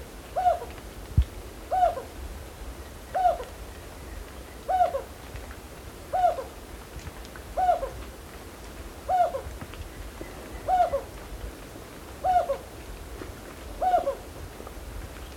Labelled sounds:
Jocotoco Antpitta (Grallaria ridgelyi)